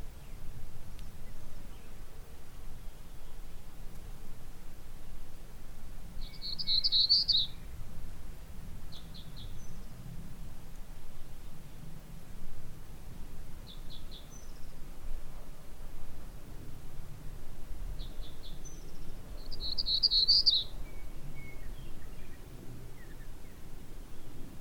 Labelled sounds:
Black-throated Grey Warbler (Setophaga nigrescens)
- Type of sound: song